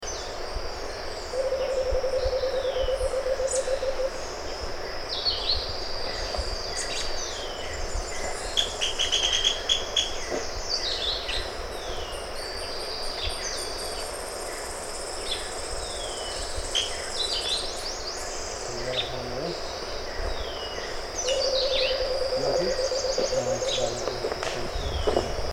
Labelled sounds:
Red-headed Barbet (Eubucco bourcierii)
- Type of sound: song
- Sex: male
- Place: Distrito Metropolitano de Quito, Pichincha, Ecuador
- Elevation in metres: 1900
- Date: 2014-07-08 10:00